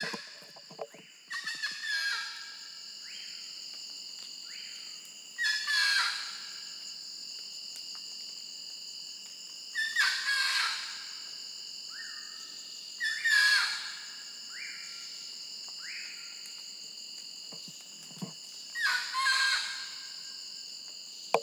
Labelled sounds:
Red-throated Caracara (Ibycter americanus)
- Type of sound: call
- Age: adult
- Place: Saül, French Guiana
- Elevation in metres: 220
- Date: 2023-05-27